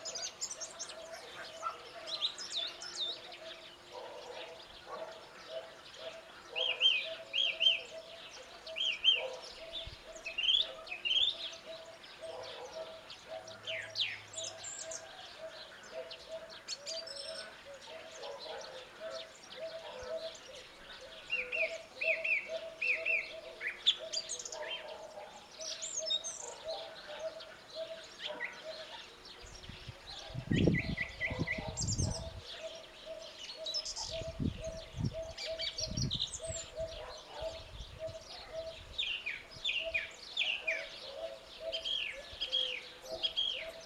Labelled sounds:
Song Thrush (Turdus philomelos)
- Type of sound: song